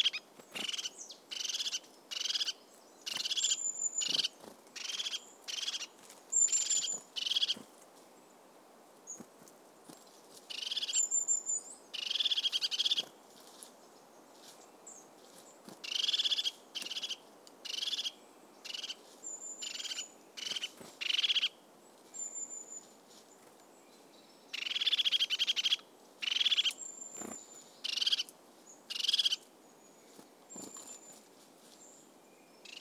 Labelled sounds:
European Crested Tit (Lophophanes cristatus)
- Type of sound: alarm call